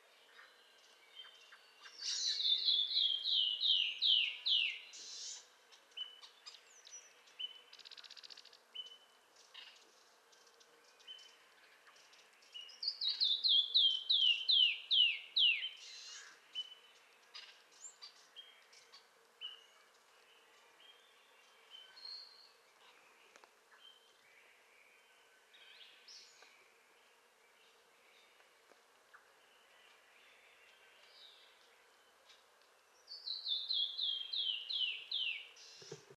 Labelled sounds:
Canyon Wren (Catherpes mexicanus)
- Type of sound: song